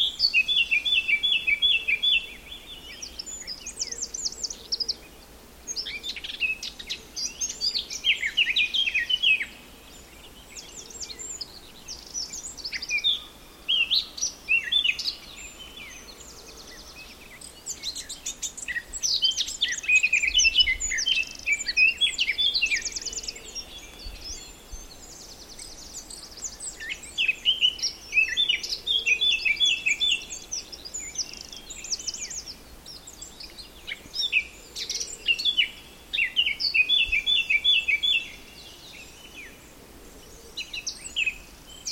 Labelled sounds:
Eurasian Blackcap (Sylvia atricapilla)
- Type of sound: song